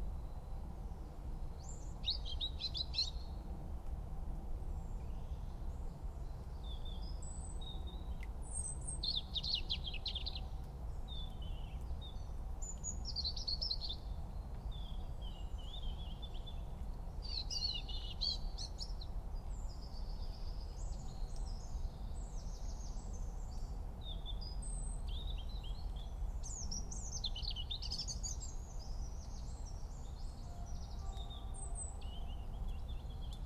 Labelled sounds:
European Robin (Erithacus rubecula)
- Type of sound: song